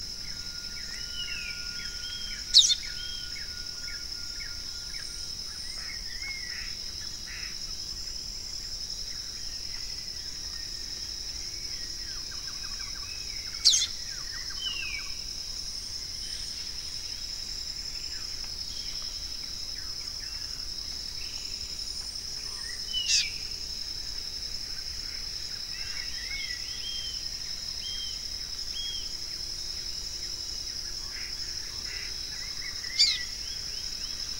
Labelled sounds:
Yellow-bellied Seedeater (Sporophila nigricollis)
- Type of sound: call
- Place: Carajás, Aguas Claras area, Pará, Brazil
- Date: 2005-01-21 07:00
- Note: ID certainty 100%. (Archiv. tape 357 side A track 20 seq. B)